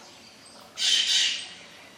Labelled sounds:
White-eyed Parakeet (Psittacara leucophthalmus)
- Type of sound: call
- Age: adult
- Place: Embrapa Arroz-Feijão, Goianira, Goiás, Brazil
- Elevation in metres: 750
- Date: 2022-12-29 7:36
- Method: in the hand